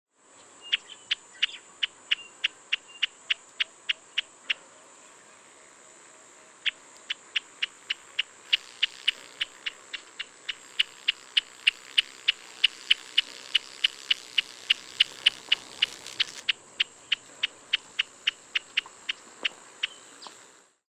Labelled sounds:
Pririt Batis (Batis pririt)
- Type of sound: call
- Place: Bushberg Guestfarm, Namibia
- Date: 2016-11-12 16:00